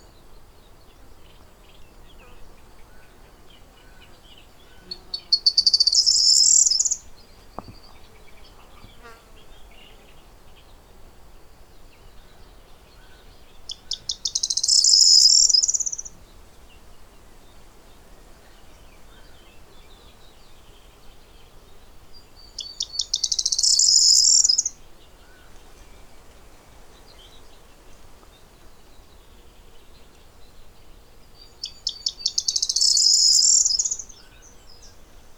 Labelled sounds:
Corn Bunting (Emberiza calandra)
- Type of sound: song